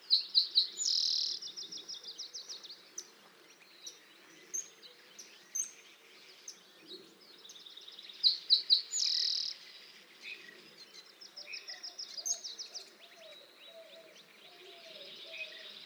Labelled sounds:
Spotted Towhee (Pipilo maculatus)
- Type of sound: song